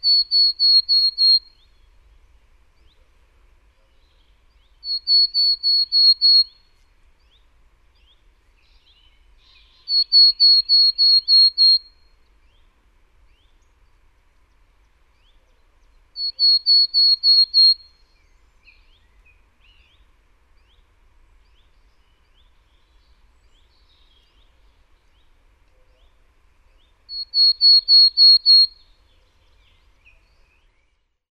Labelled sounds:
Willow Tit (Poecile montanus)
- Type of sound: song